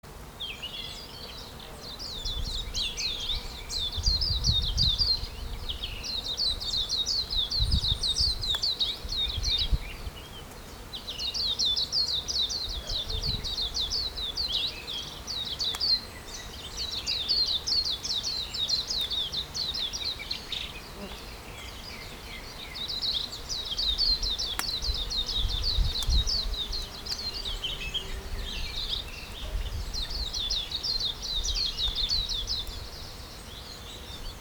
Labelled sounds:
Chestnut-flanked White-eye (Zosterops erythropleurus)
- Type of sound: call, flight call
- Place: Gornyy Khutor, Chernigovskiy rayon, Primorskiy kray, Russian Federation
- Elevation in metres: 180
- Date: 2015-05-17 09:00